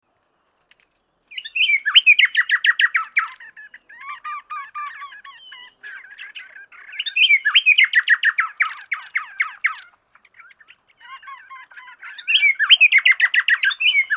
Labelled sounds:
Abyssinian Catbird (Sylvia galinieri)
- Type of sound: song
- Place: Dinsho Park Headquarters, Ethiopia
- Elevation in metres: 3200
- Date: 2014-12-31 15:00
- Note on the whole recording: response to playback from a pair of birds moving at mid-height in some large junipers in scrubby forest